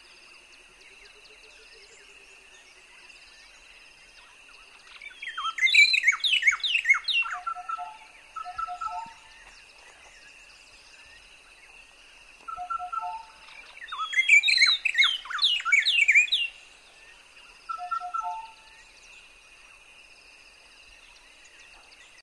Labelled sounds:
White-browed Robin-Chat (Cossypha heuglini)